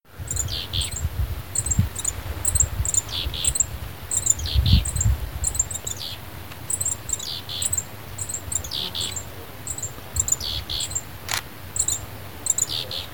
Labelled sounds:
Santa Marta Wren (Troglodytes monticola)
- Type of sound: call
- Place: Laguna #3, Complejo de Lagunas de Sevilla, Sierra Nevada de Santa Marta, Ciénaga, Magdalena, Colombia
- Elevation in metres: 3800
- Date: 2021-01-27 10:11
- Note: Calls from a small patch of elfin forest